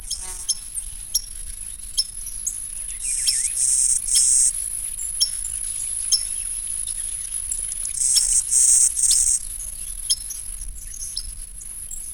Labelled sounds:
Solitary Sandpiper (Tringa solitaria)
- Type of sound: alarm call
- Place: Boca de Macareo, Delta Amac, Venezuela
- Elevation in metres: 20
- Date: 1994-10-19 09:15
- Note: ID certainty 100%. (Archiv. tape 13 side A track 14 seq. A)